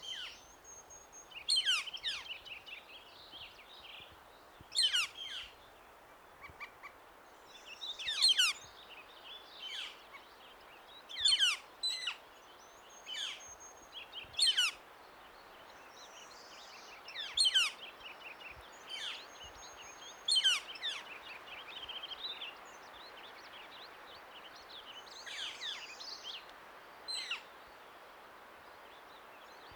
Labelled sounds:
Northern Flicker (Colaptes auratus)
- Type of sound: call